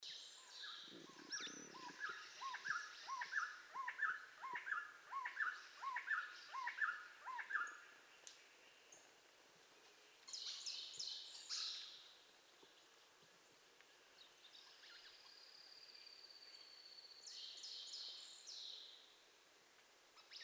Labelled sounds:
Spotted Wren (Campylorhynchus gularis)
- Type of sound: call, song
- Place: Rancho Santa Barbara, Sonora, Mexico
- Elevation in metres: 1200
- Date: 2018-05-13 05:49
- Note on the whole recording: somewhat distant song (1x) and calls (3x), widely spaced